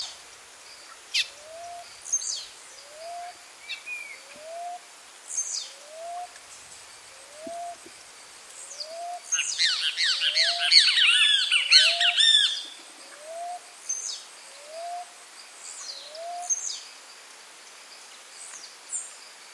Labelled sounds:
Common Ground Dove (Columbina passerina)
- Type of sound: song
- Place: Kourou, Guatemala, French Guiana
- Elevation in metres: 10
- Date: 2019-03-14 13:30